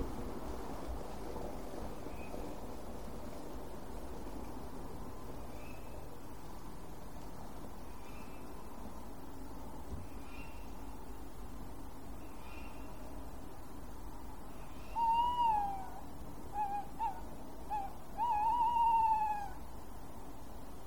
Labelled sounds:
Tawny Owl (Strix aluco)
- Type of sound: call